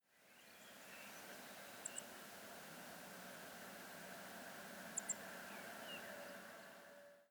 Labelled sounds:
Song Thrush (Turdus philomelos)
- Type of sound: flight call, nocturnal flight call
- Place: Tychy Hetmańska (near Tychy), Tychy, śląskie, Poland
- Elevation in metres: 260
- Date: 2020-03-18 04:35